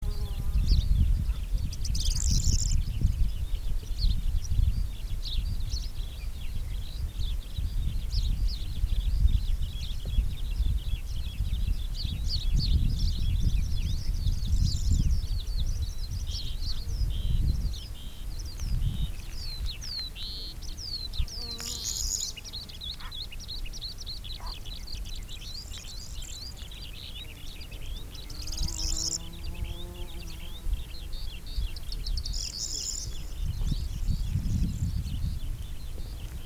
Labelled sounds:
Corn Bunting (Emberiza calandra)
- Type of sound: song
- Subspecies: buturlini
- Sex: male
- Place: Jizzakh District, Jizzakh Province, Uzbekistan
- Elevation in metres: 300
- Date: 2014-05-07 08:00